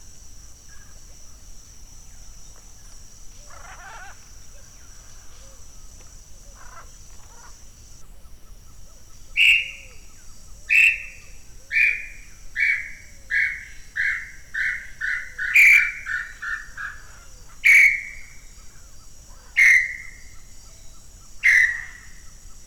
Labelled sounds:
Tataupa Tinamou (Crypturellus tataupa)
- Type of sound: song